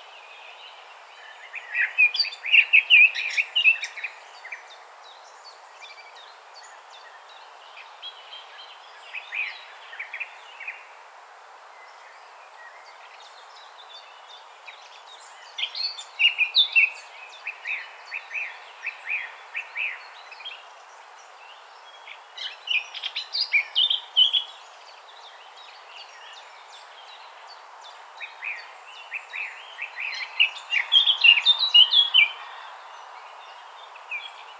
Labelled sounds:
Eurasian Blackcap (Sylvia atricapilla)
- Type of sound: song